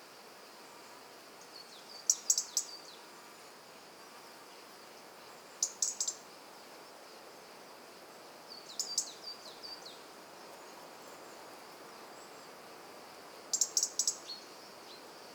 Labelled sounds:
European Robin (Erithacus rubecula)
- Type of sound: call